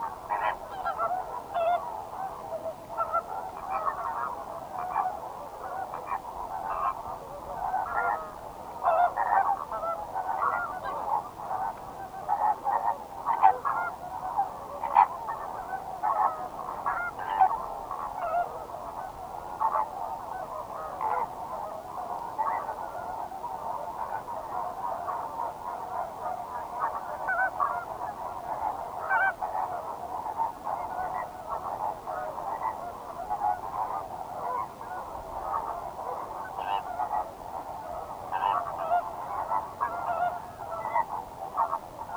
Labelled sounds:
Greater Flamingo (Phoenicopterus roseus)
- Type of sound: call